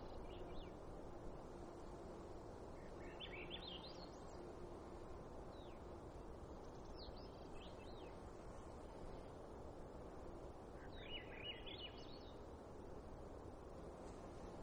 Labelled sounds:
Swainson's Thrush (Catharus ustulatus)
- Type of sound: song